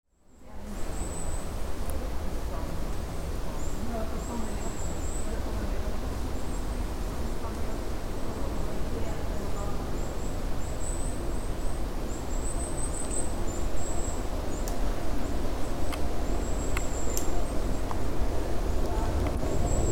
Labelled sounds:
Goldcrest (Regulus regulus)
- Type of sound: call
- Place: Družec, Kladno District, Central Bohemian Region, Czech Republic
- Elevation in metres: 420
- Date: 2016-10-28 14:00
- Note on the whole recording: Multiple ex. calling with airplane flying over later on